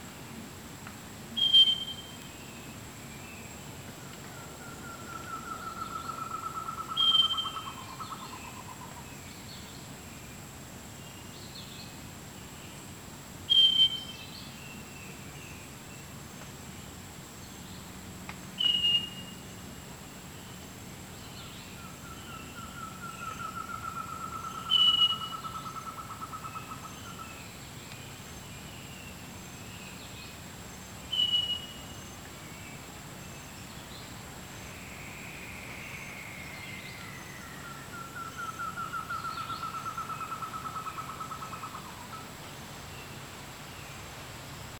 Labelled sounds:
Southern Nightingale-Wren (Microcerculus marginatus)
- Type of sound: song